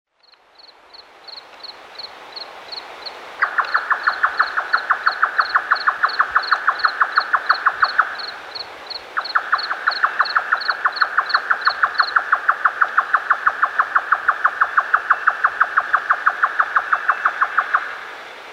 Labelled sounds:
Grey Nightjar (Caprimulgus jotaka)
- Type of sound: song
- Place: Yongkola, Bhutan
- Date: 1998-04-19